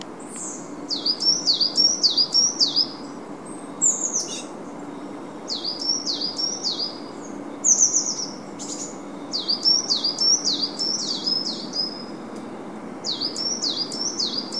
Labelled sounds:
Coal Tit (Periparus ater)
- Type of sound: song
- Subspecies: britannicus
- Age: adult
- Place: Norwich, Norfolk, England, United Kingdom
- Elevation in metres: 10
- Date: 2020-06-25 06:00